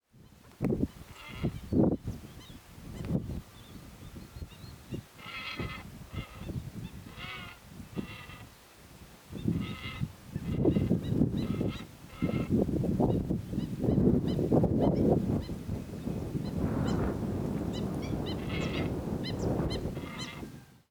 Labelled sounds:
Glossy Ibis (Plegadis falcinellus)
- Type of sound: flight call
- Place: Sapal da Aldeia Nova, Vila Real de Santo António, Faro District, Portugal
- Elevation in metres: 0
- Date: 2022-06-18 09:08